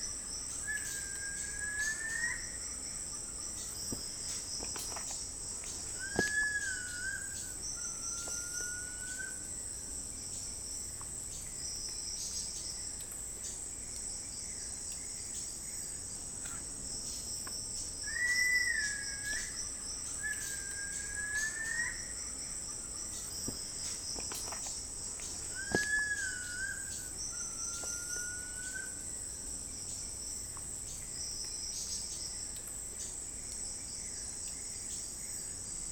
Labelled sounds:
Eastern Striolated Puffbird (Nystalus striolatus)
- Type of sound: song